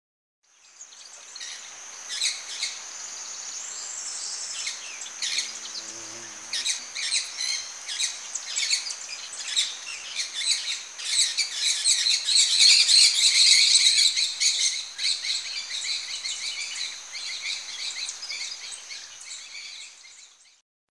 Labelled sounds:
Maroon-tailed Parakeet (Pyrrhura melanura)
- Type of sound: call
- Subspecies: pacifica
- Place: Pichincha: Mindo area, Ecuador
- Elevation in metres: 1700
- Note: Moore et al. 2013: Bird Sounds of Ecuador DVD Large group